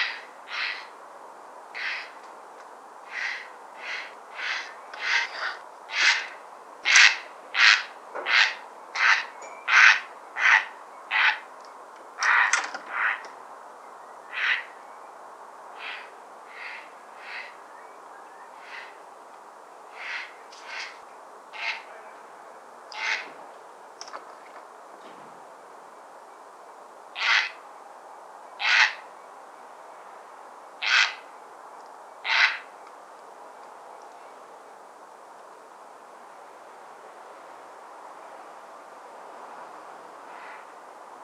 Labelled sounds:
Grey Heron (Ardea cinerea)